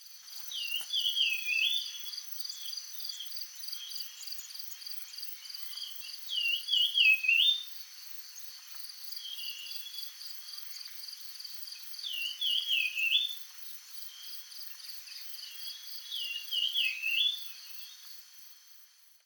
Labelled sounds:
Brown-cheeked Fulvetta (Alcippe poioicephala)
- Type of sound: song
- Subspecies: alearis
- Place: Phahom slope forest, Vientiane Province, Laos
- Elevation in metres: 550
- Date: 2022-05-02 07:00